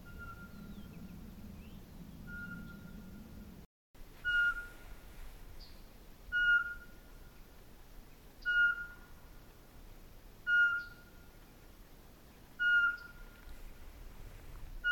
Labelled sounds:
Eurasian Pygmy Owl (Glaucidium passerinum)